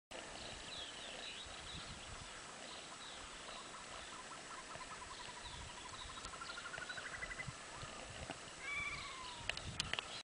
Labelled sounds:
Caspian Snowcock (Tetraogallus caspius)
- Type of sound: song
- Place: Demirkazik, Turkey
- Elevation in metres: 2400
- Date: 2009-04-21
- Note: not the typical curlew-like song. mp3 from video-file